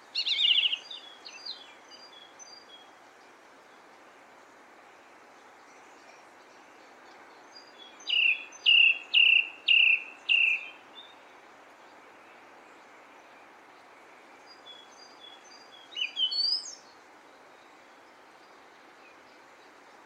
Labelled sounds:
Song Thrush (Turdus philomelos)
- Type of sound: song